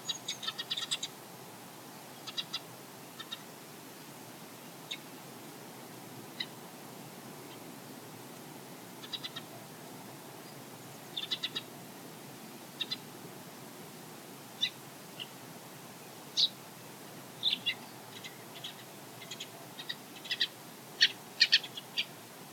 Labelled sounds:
Eurasian Tree Sparrow (Passer montanus)